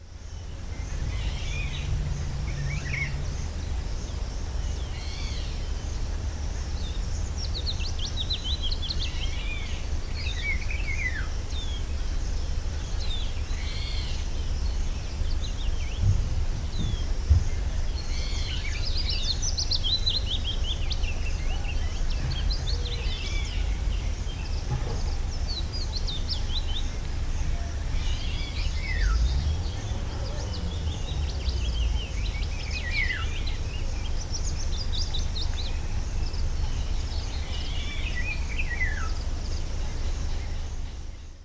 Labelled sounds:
African Golden Oriole (Oriolus auratus)
- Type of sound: call, song
- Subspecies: notatus
- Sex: male
- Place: Simonga, Livingstone, Southern, Zambia
- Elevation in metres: 900
- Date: 2013-03-08 06:15